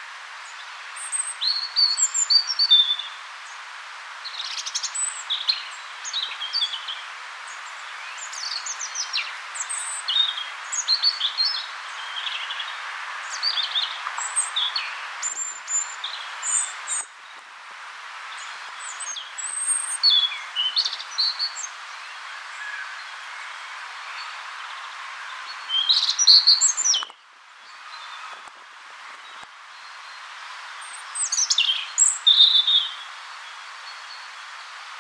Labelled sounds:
European Robin (Erithacus rubecula)
- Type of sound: song